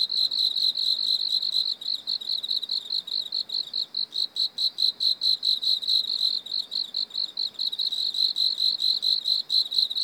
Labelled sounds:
Japanese burrowing cricket (Velarifictorus micado)
- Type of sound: calling song